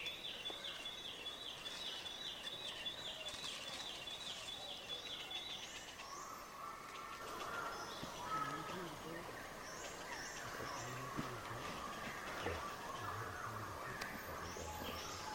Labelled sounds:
Green-backed Gerygone (Gerygone chloronota)
- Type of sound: song
- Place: Lake Murray, Middle Fly, Western Province, Papua New Guinea
- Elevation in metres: 40
- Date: 2016-06-13 09:30
- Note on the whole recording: The usual reeling song in PNG